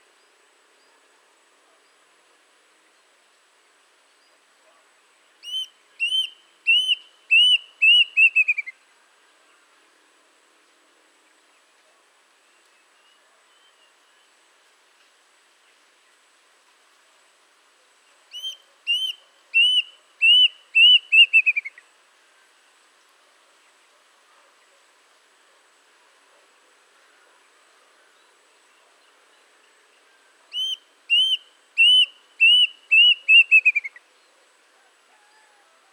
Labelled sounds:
Plaintive Cuckoo (Cacomantis merulinus)
- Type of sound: song